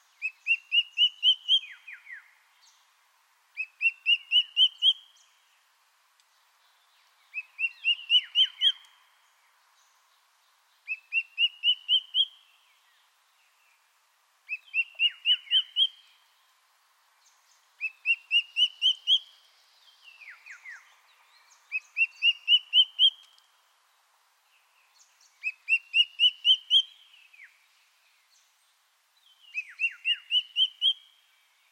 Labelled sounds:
Square-tailed Drongo-Cuckoo (Surniculus lugubris)
- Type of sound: call
- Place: Zigzag Road, Palawan, MIMAROPA, Philippines
- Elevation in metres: 30
- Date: 2016-05-10 08:00